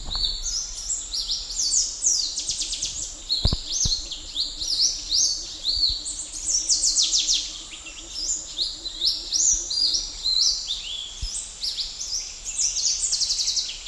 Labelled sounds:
Lemon Dove (Columba larvata)
- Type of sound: song
- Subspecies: simplex
- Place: Monte Carmo, Sao Tome
- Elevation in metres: 130
- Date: 2016-08-11 09:32